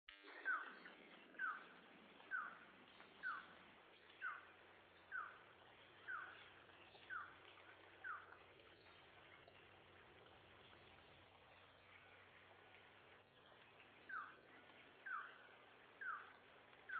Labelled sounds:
Malabar Trogon (Harpactes fasciatus)
- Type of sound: call
- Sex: male
- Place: Sancordem VP (near Sancordem), South Goa, Goa, India
- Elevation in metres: 80
- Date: 2014-01-16 07:30
- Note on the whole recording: Moist deciduous forest on the border of a laterite plateau